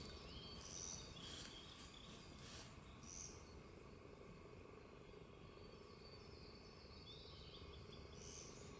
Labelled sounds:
Japanese Pygmy Woodpecker (Yungipicus kizuki)
- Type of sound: call, flight call
- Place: Karuizawa, Kitasaku-gun, Nagano, Japan
- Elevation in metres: 1100
- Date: 2018-05-17 16:17
- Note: I can't tell what the last 2 sec. of the recording is